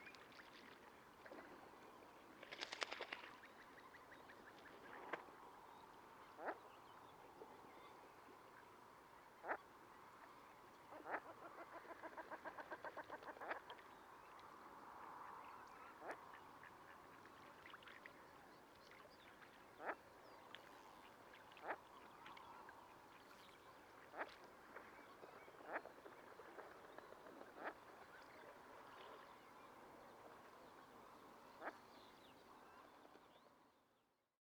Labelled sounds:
Common Shelduck (Tadorna tadorna)